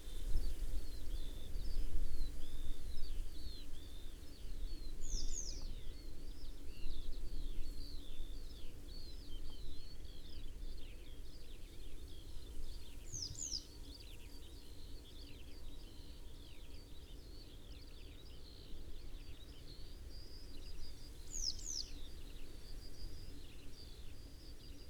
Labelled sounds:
Western Yellow Wagtail (Motacilla flava)